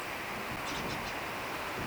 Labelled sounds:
Ring Ouzel (Turdus torquatus)
- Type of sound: nocturnal flight call
- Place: Arrondissement d'Arles (near Arles), Bouches-du-Rhone, Provence-Alpes-Côte d'Azur, France
- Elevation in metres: 0
- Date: 2022-04-08 05:00